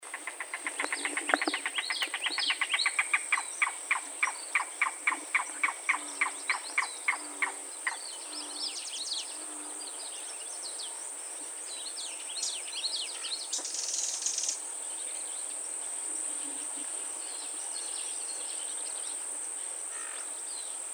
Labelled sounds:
Yellow-billed Cuckoo (Coccyzus americanus)
- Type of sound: call
- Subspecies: occidentalis
- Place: San Bernardino National Wildlife Refuge, Cochise County, Arizona, United States
- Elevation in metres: 1100
- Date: 2012-07-23 10:12
- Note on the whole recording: a couple of the typical fast, guttural call, but also several slow guttural calls of a different type, given at the pace of a song but harsh